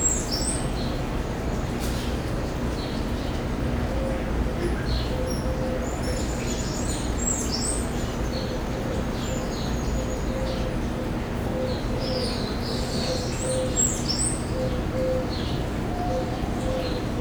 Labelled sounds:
Plain Pigeon (Patagioenas inornata)
- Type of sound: song